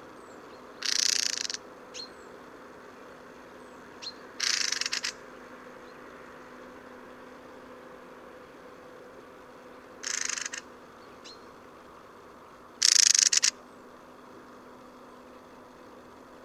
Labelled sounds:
Mistle Thrush (Turdus viscivorus)
- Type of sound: call